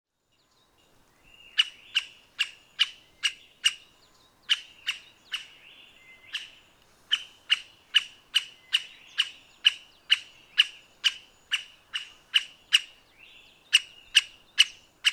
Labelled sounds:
Himalayan Woodpecker (Dendrocopos himalayensis)